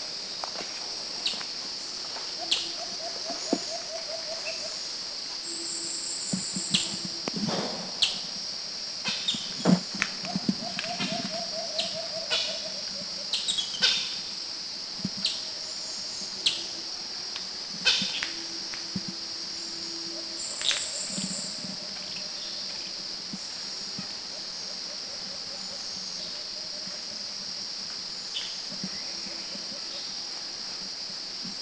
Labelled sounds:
Visayan Broadbill (Sarcophanops samarensis)
- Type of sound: call